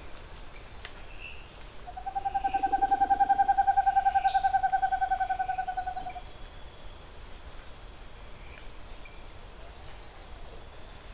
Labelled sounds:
Black-capped Screech Owl (Megascops atricapilla)
- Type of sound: song